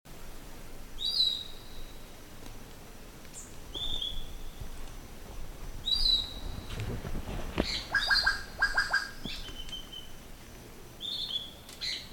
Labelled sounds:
Yellow-rumped Cacique (Cacicus cela)
- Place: PNN Chiribiquete, cunaré- Amú, Colombia
- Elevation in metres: 350
- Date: 2001-01-02